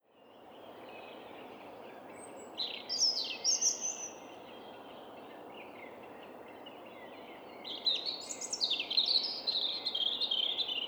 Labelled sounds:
European Robin (Erithacus rubecula)
- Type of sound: song
- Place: Umeå stad, Västerbottens län, Sweden
- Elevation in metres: 10
- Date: 2019-04-28 20:30